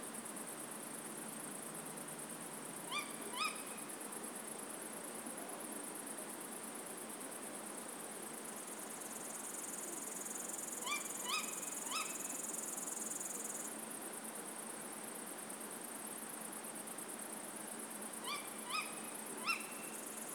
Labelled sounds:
Tawny Owl (Strix aluco)
- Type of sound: call